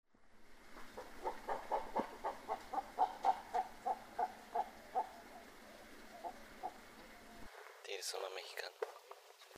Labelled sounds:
Bare-throated Tiger Heron (Tigrisoma mexicanum)
- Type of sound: call
- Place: Usulután, El Salvador
- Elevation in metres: 0
- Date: 2016-07-09 17:00